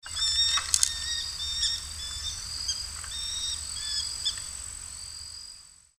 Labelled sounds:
Aplomado Falcon (Falco femoralis)
- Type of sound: flight call
- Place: Goiatuba, Goiás, Brazil
- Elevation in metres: 440
- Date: 2015-06-08 11:00